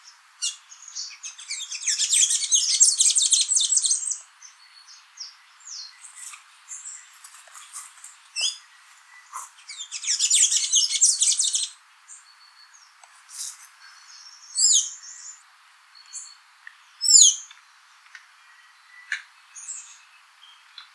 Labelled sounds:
Blue-grey Tanager (Thraupis episcopus)
- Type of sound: call, song
- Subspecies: quaesita
- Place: Mindo (near San Carlos), Cantón San Miguel de Los Bancos, Pichincha, Ecuador
- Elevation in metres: 1500
- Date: 2023-08-17 08:30